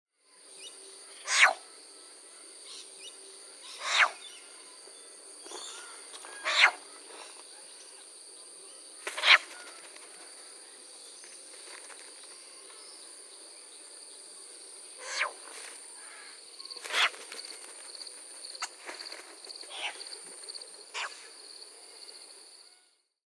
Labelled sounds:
Pheasant Coucal (Centropus phasianinus)
- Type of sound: call
- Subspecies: phasianinus
- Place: Julatten, Mareeba Shire, Queensland, Australia
- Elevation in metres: 460
- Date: 2020-01-15 16:30